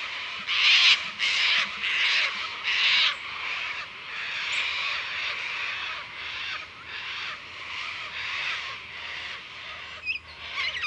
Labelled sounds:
Sulphur-crested Cockatoo (Cacatua galerita)